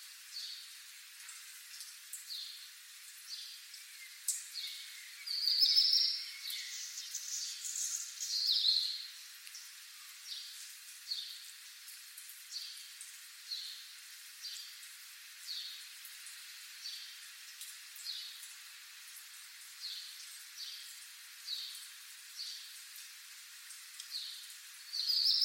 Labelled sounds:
Black Redstart (Phoenicurus ochruros)
- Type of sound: song